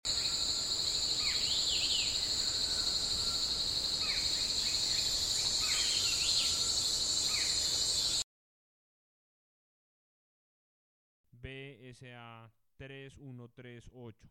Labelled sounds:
Dusky-capped Greenlet (Pachysylvia hypoxantha)
- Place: PNN Chiribiquete, cuñaré, Colombia
- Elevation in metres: 350
- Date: 2000-01-11